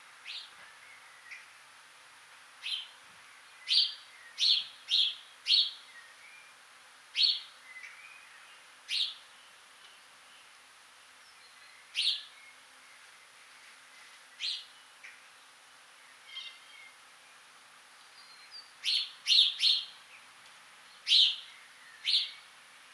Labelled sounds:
House Sparrow (Passer domesticus)